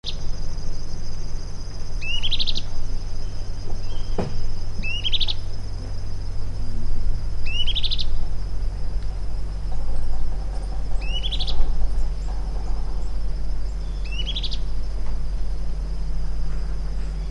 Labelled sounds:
Olive-chested Flycatcher (Myiophobus cryptoxanthus)
- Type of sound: call
- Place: Wildsumaco, 5km NW Guagua Sumaco, Napo, Ecuador
- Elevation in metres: 1500
- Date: 2008-06-25 12:30